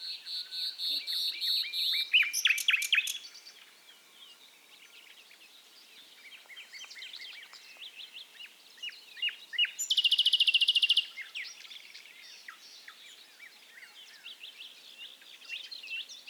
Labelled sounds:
Common Nightingale (Luscinia megarhynchos)
- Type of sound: song